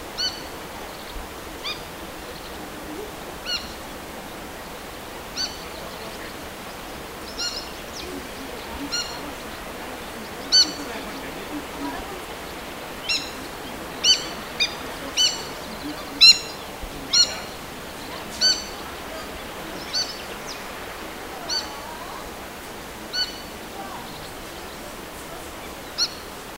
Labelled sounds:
River Lapwing (Vanellus duvaucelii)
- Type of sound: call